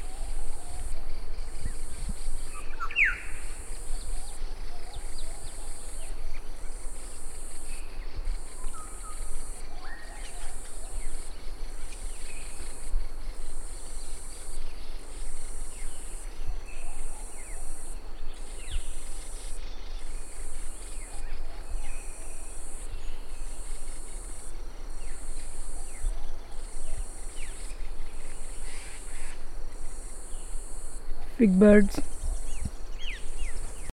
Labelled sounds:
Australasian Figbird (Sphecotheres vieilloti)
- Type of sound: song